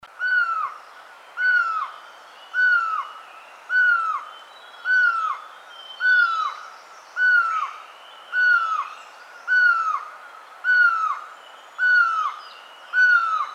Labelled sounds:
Great Barbet (Psilopogon virens)
- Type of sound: song
- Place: Gaoligongshan National Nature Reserve, China
- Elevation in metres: 1800
- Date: 2002-06-26 09:40